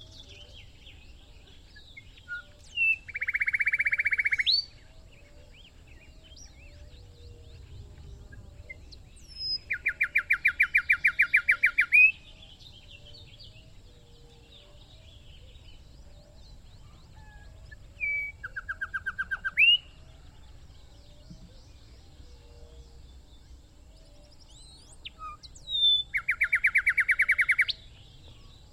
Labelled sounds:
Banded Wren (Thryophilus pleurostictus)
- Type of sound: song